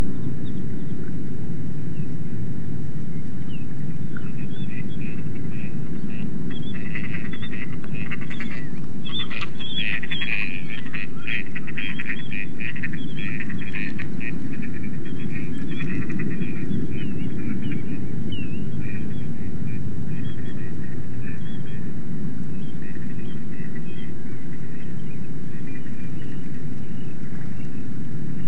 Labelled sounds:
Gadwall (Mareca strepera)
- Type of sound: nocturnal flight call
- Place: Tacumshane, Wexford, County Wexford, Ireland
- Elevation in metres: 0
- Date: 2022-03-11 6:00